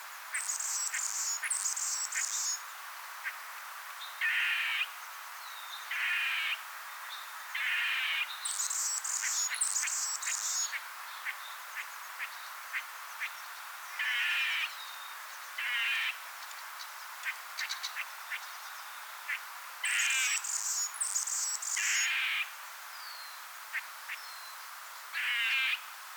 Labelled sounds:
Anna's Hummingbird (Calypte anna)
- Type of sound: song
- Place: 2310 North Wygant Street, North Portland, Multnomah County, Oregon, United States
- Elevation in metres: 60
- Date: 2020-04-17 06:58